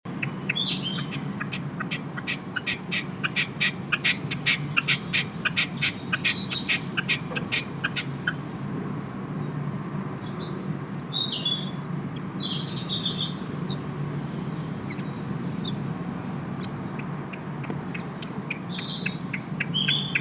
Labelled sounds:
Red-legged Partridge (Alectoris rufa)
- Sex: male
- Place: Soutelo de Aguiar, Vila Pouca de Aguiar Municipality, Vila Real, Portugal
- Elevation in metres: 850
- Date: 2014-06-02 07:00